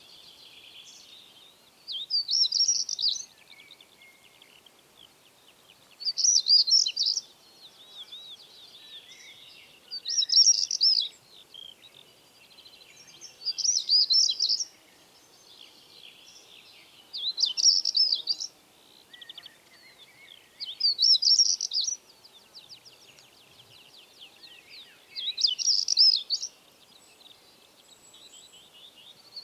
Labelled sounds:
European Stonechat (Saxicola rubicola)
- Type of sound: song
- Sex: male
- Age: adult
- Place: Arrondissement de Châtellerault (near Senillé), Vienne, Nouvelle-Aquitaine, France
- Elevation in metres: 130
- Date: 2021-06-21 10:00